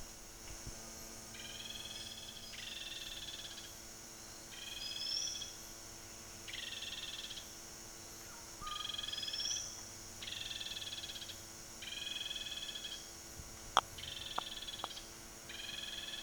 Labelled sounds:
White-eared Tailorbird (Orthotomus cinereiceps)
- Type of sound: call